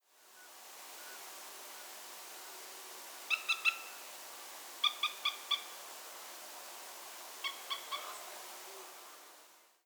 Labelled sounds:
Common Moorhen (Gallinula chloropus)
- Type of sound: nocturnal flight call
- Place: Middelfart, Denmark
- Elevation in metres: 10
- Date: 2020-04-04 01:29